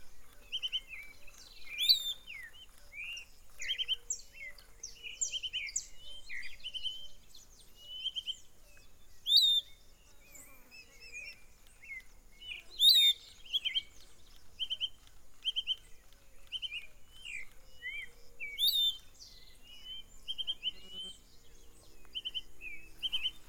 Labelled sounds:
Piratic Flycatcher (Legatus leucophaius)
- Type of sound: song
- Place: Botucatu, São Paulo, Brazil
- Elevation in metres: 850
- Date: 2018-12-15 16:30